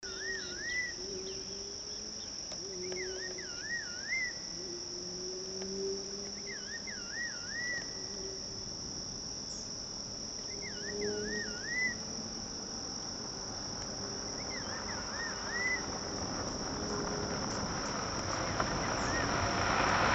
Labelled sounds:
Rufous-browed Peppershrike (Cyclarhis gujanensis)
- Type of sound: song
- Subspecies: ochrocephala
- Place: Piriápolis, Uruguay
- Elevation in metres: 00
- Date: 2006-02-22 18:00